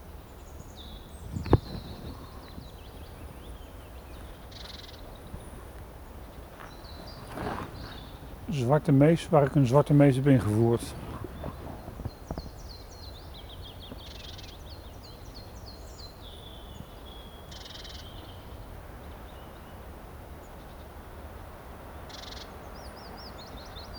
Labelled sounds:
Coal Tit (Periparus ater)
- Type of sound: song